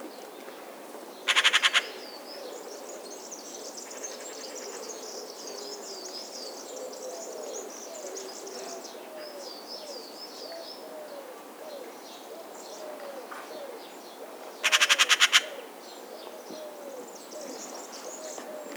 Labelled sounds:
Eurasian Magpie (Pica pica)
- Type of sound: call
- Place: Parque de los Jesuítas, Salamanca, Castilla y León, Spain
- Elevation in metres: 800
- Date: 2023-01-22 10:00